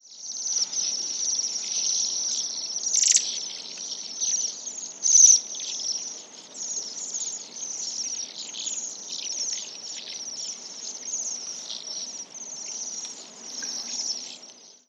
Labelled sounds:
Bohemian Waxwing (Bombycilla garrulus)
- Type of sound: call
- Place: Baggböle, Umeå, Västerbottens län, Sweden
- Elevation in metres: 10
- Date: 2021-12-06 13:30